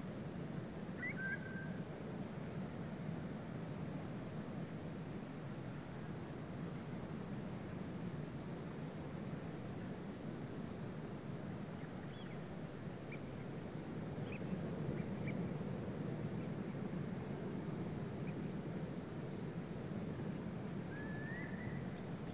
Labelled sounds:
Redwing (Turdus iliacus)
- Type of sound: nocturnal flight call